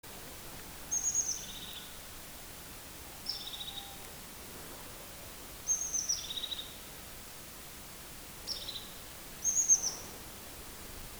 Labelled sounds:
European Crested Tit (Lophophanes cristatus)
- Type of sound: song
- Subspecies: cristatus
- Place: Kilemarskiy rayon, Respublika Mariy El, Russian Federation
- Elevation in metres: 120
- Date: 2016-04-02 05:00